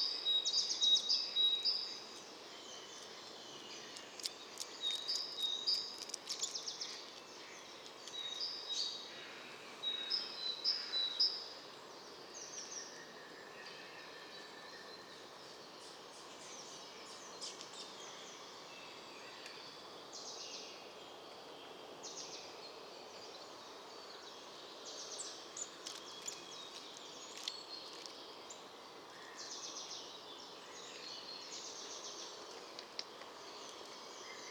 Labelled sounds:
Eurasian Nuthatch (Sitta europaea)